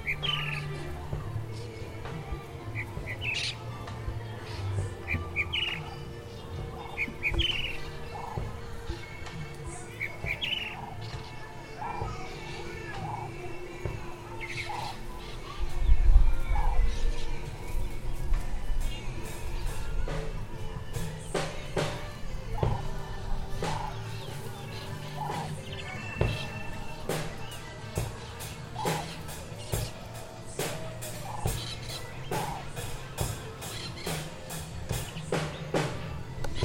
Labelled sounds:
Tropical Mockingbird (Mimus gilvus)